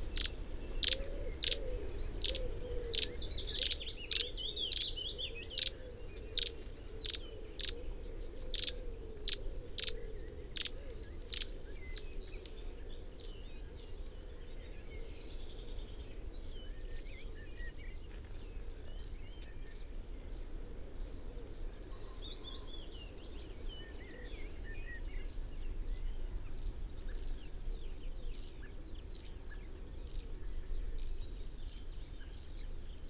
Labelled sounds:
Long-tailed Tit (Aegithalos caudatus)
- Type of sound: call